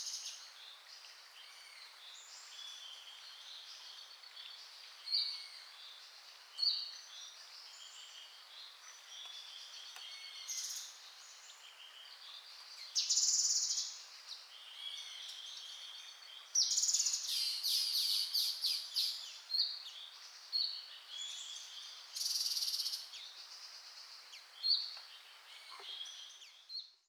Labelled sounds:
Grey-headed Canary-flycatcher (Culicicapa ceylonensis)